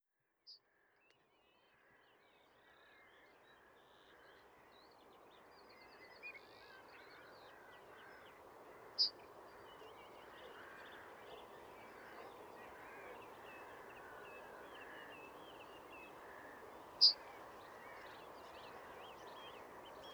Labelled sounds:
Yellowhammer (Emberiza citrinella)
- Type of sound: call
- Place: Ballynock, Waterford, County Waterford, Ireland
- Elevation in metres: 40
- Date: 2023-05-25 21:30